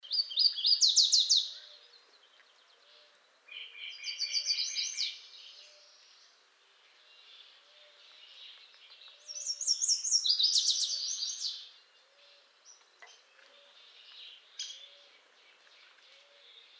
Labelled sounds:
American Yellow Warbler (Setophaga aestiva)
- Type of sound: call, song
- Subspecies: sonorana
- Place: San Bernardino National Wildlife Refuge, Cochise County, Arizona, United States
- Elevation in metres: 1100
- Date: 2015-05-17 08:28
- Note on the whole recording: songs from two or three individuals in closely packed territories in cottonwood gallery forest; chips of juveniles in second part of recording; Individual(s) No 1 recorded today